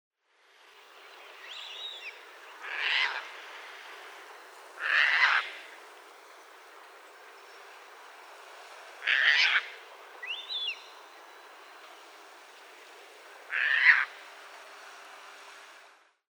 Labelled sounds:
Caspian Tern (Hydroprogne caspia)
- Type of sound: flight call
- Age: juvenile
- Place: Biolab Road, Canaveral National Seashore, Brevard County, Florida, United States
- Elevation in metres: 0
- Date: 2011-12-11 09:35
- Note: presummed from two birds, adult and also juvenile with high-pitched calls